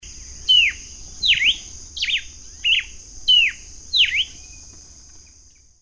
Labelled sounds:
Red-cowled Cardinal (Paroaria dominicana)
- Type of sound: song
- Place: Correntina, BA, Brazil
- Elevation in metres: 450
- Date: 2002-02-08 09:04
- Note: Farmland near cerrado. Fragment of song by male